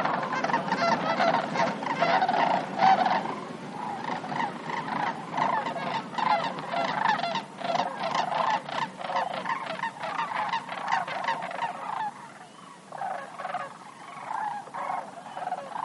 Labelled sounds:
Sandhill Crane (Antigone canadensis)
- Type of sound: call